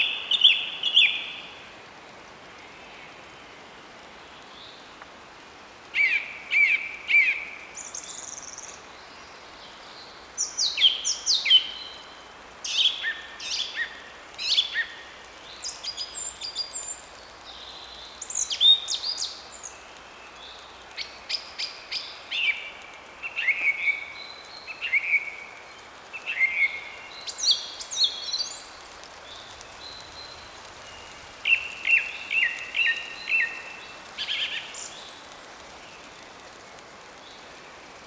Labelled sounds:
Song Thrush (Turdus philomelos)
- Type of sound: song